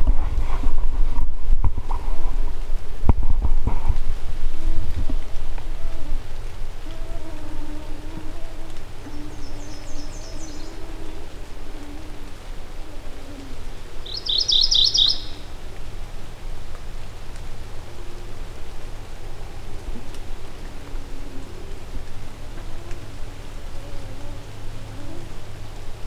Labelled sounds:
Mourning Warbler (Geothlypis philadelphia)
- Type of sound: song